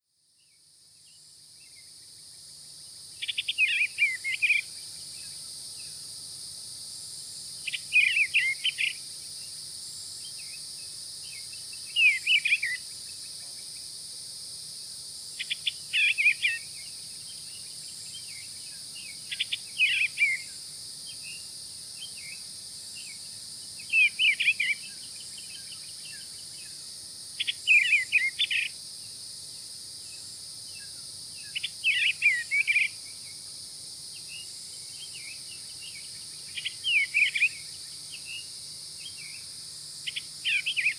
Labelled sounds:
Eastern Bluebird (Sialia sialis)
- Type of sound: song
- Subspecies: sialis
- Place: Skidaway Island, Chatham County, GA USA, United States
- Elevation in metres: 0
- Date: 2017-07-08 06:00
- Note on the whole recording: Bird sitting on a sign post next to a large field and access road. Background was active with insects and ambient noise from commercial activity. I reduced noise level by 12dB, and further reduced gain from -07 to -12dB. In this part of the country under favorable environmental circumstances this species can nest three times during breeding season